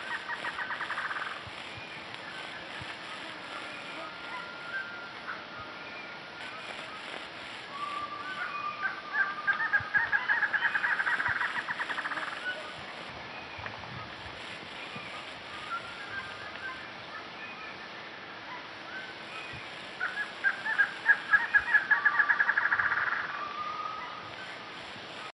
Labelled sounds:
Natterer's Slaty Antshrike (Thamnophilus stictocephalus)